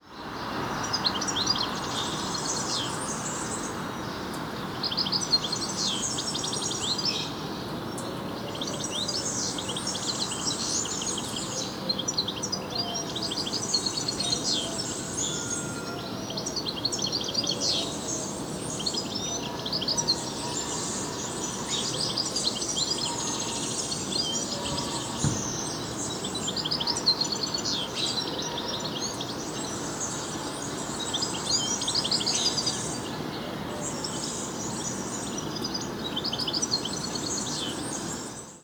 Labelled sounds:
European Goldfinch (Carduelis carduelis)
- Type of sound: flight call
- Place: Urbanização Mato Santo Espírito, Tavira, Faro, Portugal
- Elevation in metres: 30
- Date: 2021-02-27 07:22